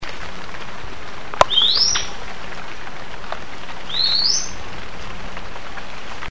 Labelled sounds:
Chestnut-capped Piha (Lipaugus weberi)
- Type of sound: song
- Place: Antioquia, Mpio. Amalfi, Vereda Guayabito, Finca Costa Rica, Colombia
- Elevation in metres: 1800